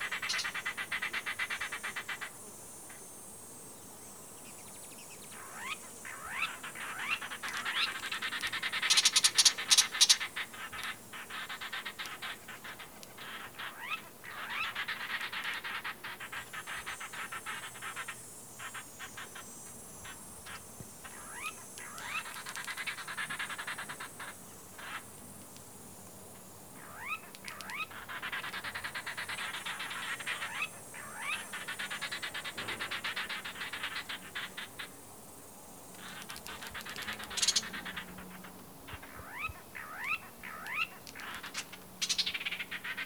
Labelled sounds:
Boucard's Wren (Campylorhynchus jocosus)